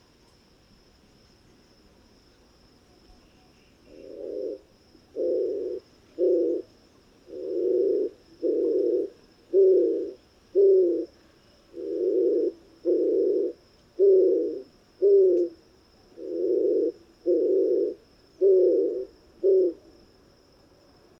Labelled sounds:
Dusky Turtle Dove (Streptopelia lugens)
- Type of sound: song